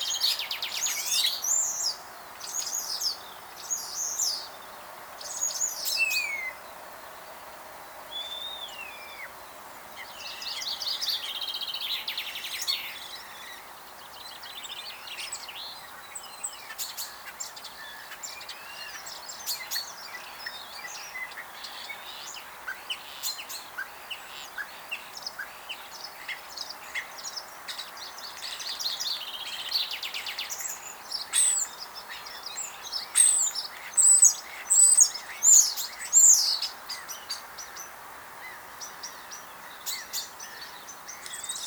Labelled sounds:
Common Starling (Sturnus vulgaris)